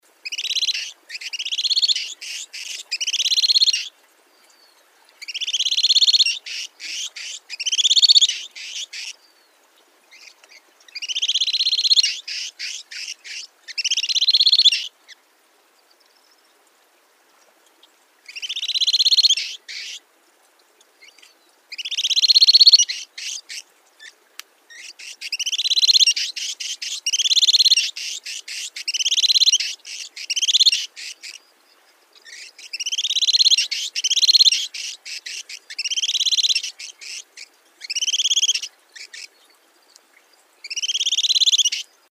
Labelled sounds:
White-chinned Thistletail (Asthenes fuliginosa)
- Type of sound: song
- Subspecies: plengei
- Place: Bosque Unchog, Huanuco, Peru
- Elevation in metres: 3500
- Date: 2009-12-12 07:00
- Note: agressive song in response to playback